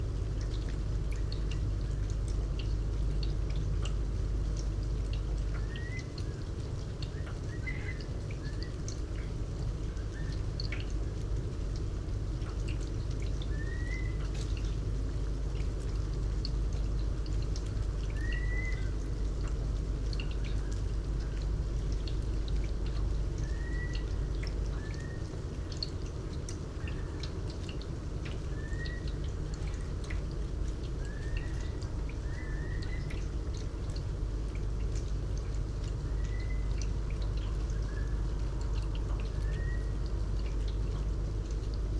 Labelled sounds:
Eurasian Curlew (Numenius arquata)
- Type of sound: nocturnal flight call
- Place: Saint-Junien, Haute-Vienne, Nouvelle-Aquitaine, France
- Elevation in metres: 220
- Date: 2024-03-31 23:45